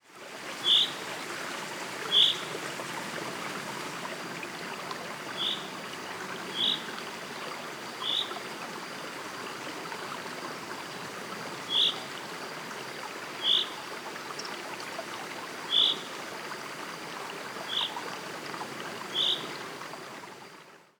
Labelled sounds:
Common Chaffinch (Fringilla coelebs)
- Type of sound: rain call
- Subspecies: coelebs
- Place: Fournels, Lozère, Languedoc-Roussillon Midi-Pyrénées, France
- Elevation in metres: 1000
- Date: 2016-06-03 20:10